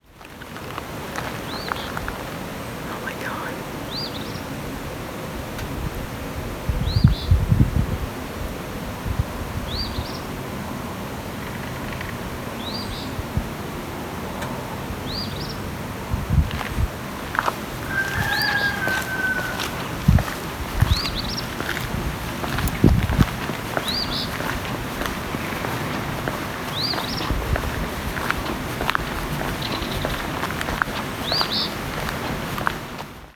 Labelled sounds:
Eastern Phoebe (Sayornis phoebe)
- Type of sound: song
- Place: CR 63rd at St. Vrain River, Boulder County, Colorado, United States
- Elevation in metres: 1600
- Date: 2019-03-27 13:03
- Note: Natural vocalization. Tall cottonwood riparian area